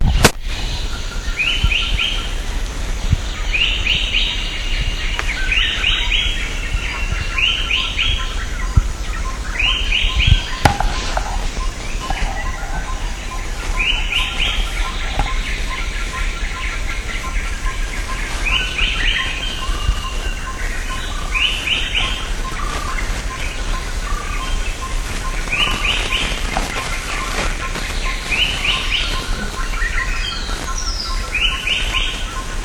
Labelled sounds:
Dusky Long-tailed Cuckoo (Cercococcyx mechowi)
- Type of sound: call
- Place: Semuliki National Park, Bundibugyo, Western Region, Uganda
- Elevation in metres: 700
- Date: 2010-07-06 08:50